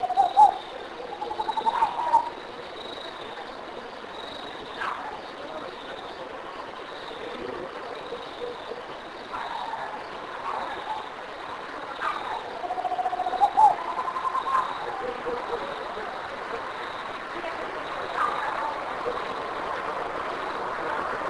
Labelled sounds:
Tropical Screech Owl (Megascops choliba)
- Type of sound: song
- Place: Tabay - Merida - Posada Casa Vieja, Venezuela
- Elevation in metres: 1700